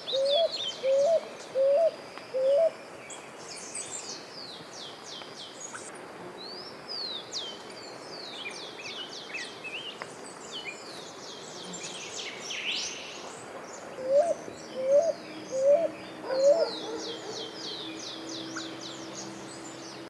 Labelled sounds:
Picui Ground Dove (Columbina picui)
- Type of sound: song